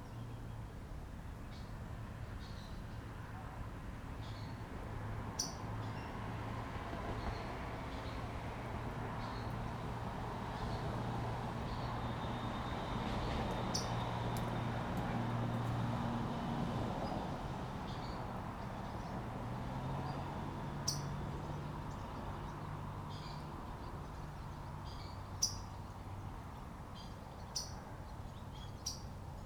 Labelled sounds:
Northern Waterthrush (Parkesia noveboracensis)
- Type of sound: call